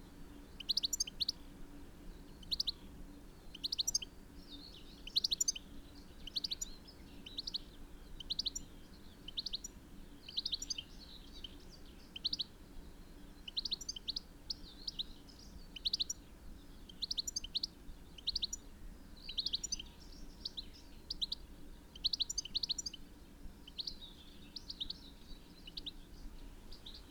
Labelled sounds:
European Goldfinch (Carduelis carduelis)